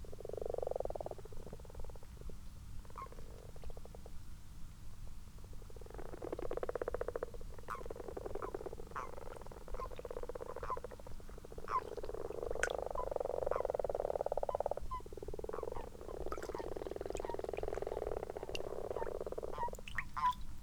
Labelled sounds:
Common Frog (Rana temporaria)
- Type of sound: advertisement call